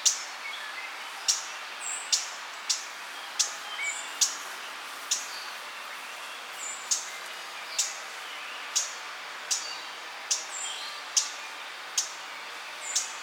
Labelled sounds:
Mourning Warbler (Geothlypis philadelphia)
- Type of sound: call